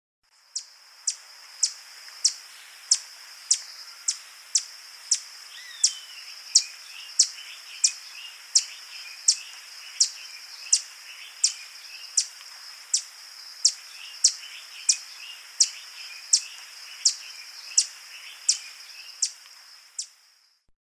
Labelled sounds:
Fawn-breasted Brilliant (Heliodoxa rubinoides)
- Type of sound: song
- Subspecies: aequatorialis
- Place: Pichincha: Tandayapa ridge 3 km SSW Tandayapa, Ecuador
- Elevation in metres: 1800